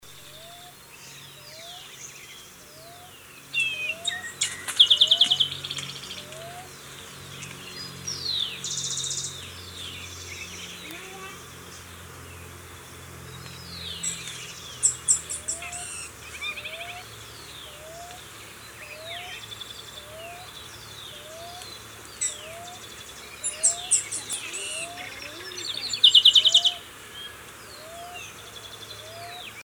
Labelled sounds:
Black-and-white Seedeater (Sporophila luctuosa)
- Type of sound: song
- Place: Pichincha: La Buena Esperanza, Tumbaco, Ecuador
- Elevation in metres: 2300
- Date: 1993-12-21